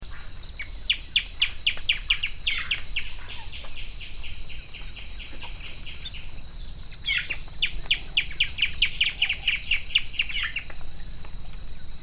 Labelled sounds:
Band-tailed Hornero (Furnarius figulus)
- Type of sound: call
- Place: Reserva Ecológica de Guapi Açu (REGUA), RJ, Brazil
- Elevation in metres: 30
- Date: 2014-09-19 06:23
- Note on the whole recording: Calls and chorus chatter from birds in cattails around the main wetland pond